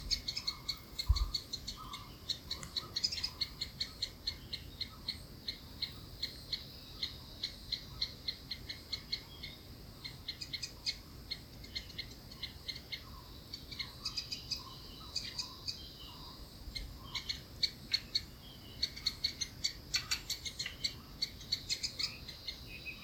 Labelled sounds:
Hill Prinia (Prinia superciliaris)
- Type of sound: call
- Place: Tambon Tha Sala, Amphoe Phu Ruea, Chang Wat Loei, Thailand
- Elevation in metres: 1500
- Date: 2022-04-09 09:30